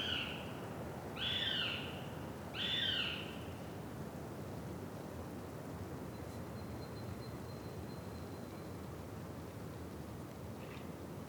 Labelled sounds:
Northern Goshawk (Accipiter gentilis)